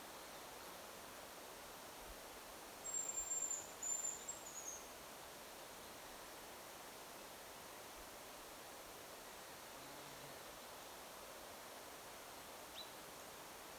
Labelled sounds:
Hazel Grouse (Tetrastes bonasia)
- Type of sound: song
- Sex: male
- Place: Tierp Municipality, Uppsala län, Sweden
- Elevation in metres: 50
- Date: 2021-05-13 14:30
- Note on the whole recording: High pass 500 hz